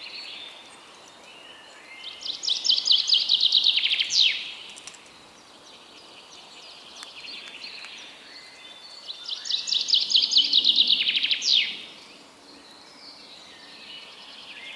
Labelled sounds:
Common Chaffinch (Fringilla coelebs)
- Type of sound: song